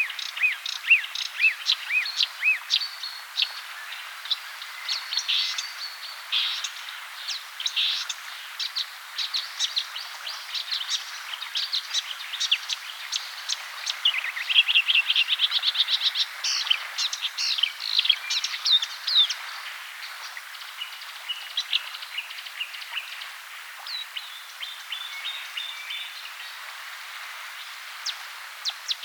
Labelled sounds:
Marsh Warbler (Acrocephalus palustris)
- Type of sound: song